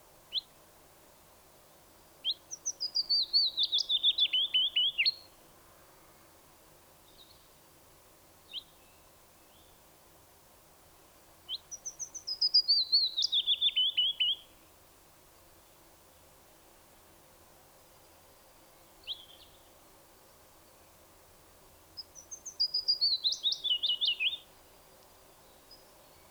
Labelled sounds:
Willow Warbler (Phylloscopus trochilus)
- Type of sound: song